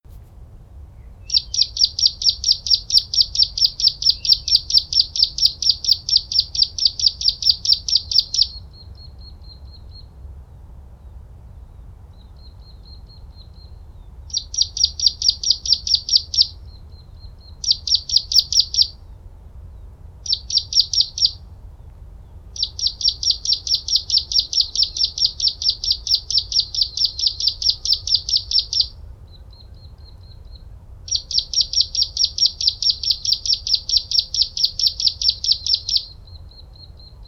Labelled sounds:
Karoo Prinia (Prinia maculosa)
- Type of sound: song
- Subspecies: maculosa
- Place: Cape Town, Cape Town, Western Cape, South Africa
- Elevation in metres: 60
- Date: 2018-07-17 09:30